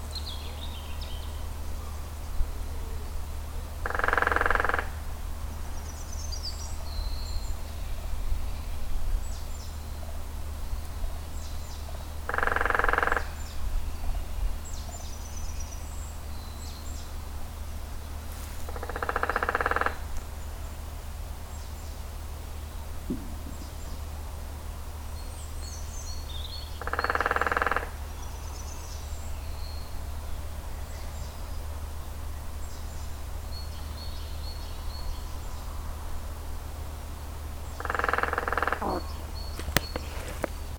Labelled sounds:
Lesser Spotted Woodpecker (Dryobates minor)
- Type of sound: drumming